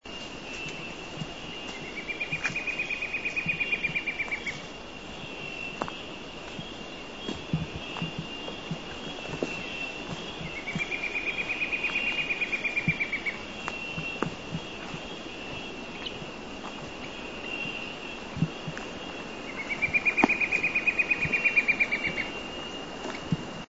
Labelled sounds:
Western Fire-eye (Pyriglena maura)
- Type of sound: song
- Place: Jardin Botanico Santa Cruz, Bolivia
- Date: 2000-10-02